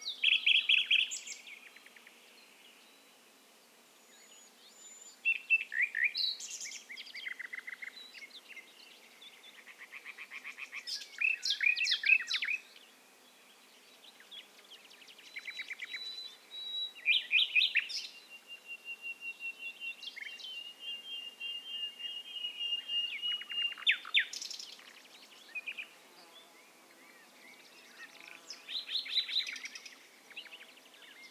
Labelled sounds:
Common Nightingale (Luscinia megarhynchos)
- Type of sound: song